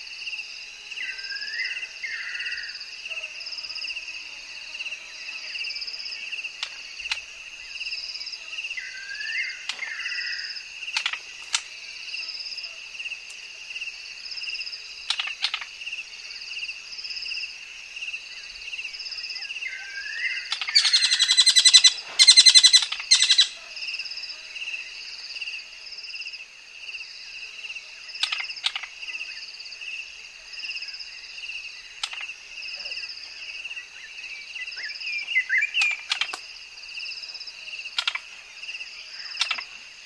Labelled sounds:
White-browed Robin-Chat (Cossypha heuglini)